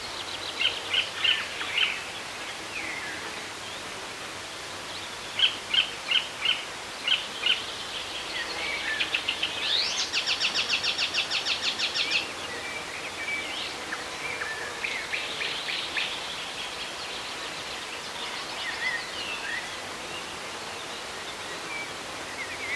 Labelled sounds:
Icterine Warbler (Hippolais icterina)
- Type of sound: song
- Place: Strängnäs Municipality, Södermanland County, Sweden
- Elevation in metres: 20
- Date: 2022-05-26 09:30